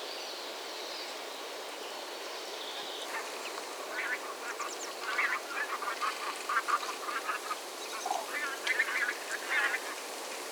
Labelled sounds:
Taiga Bean Goose (Anser fabalis)